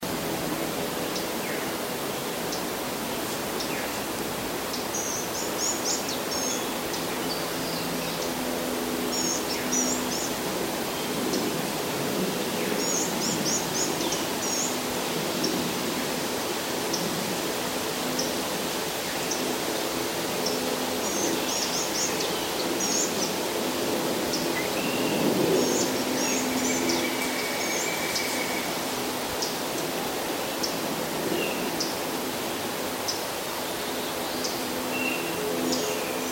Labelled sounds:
Blue-grey Gnatcatcher (Polioptila caerulea)
- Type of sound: song
- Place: Bashakill, Sullivan, New York, United States
- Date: 2013-05-27 16:10